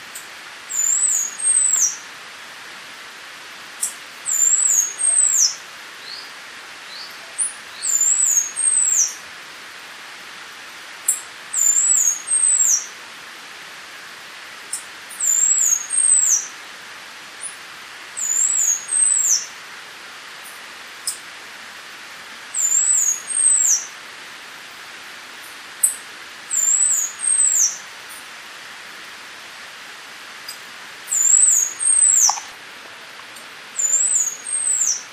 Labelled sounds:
Half-collared Sparrow (Arremon semitorquatus)
- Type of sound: song
- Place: Antonina, Parana Pousada Vila Flor Sede Orninthos, Brazil
- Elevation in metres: 70
- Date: 2019-04-14 7:18